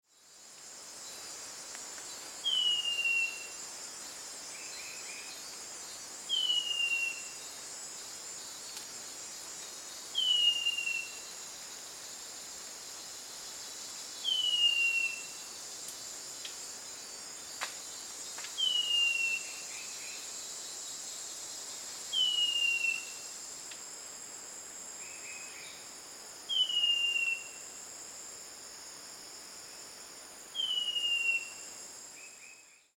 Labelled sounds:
Collared Gnatwren (Microbates collaris)
- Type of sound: song
- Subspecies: torquatus
- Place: Reserve Naturelle de la Trinite, French Guiana
- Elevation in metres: 150
- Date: 2009-10-19